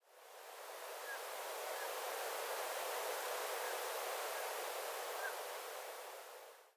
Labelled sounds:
Common Scoter (Melanitta nigra)
- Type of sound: nocturnal flight call
- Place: Pinneberg (near Helgoland), Schleswig-Holstein, Germany
- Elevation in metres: 40
- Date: 2023-10-10 01:30